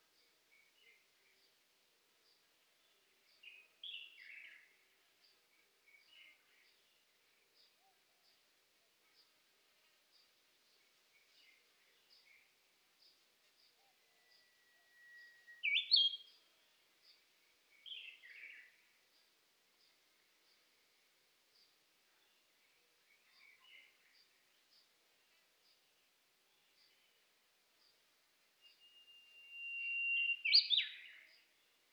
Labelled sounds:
Brown-flanked Bush Warbler (Horornis fortipes)
- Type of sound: song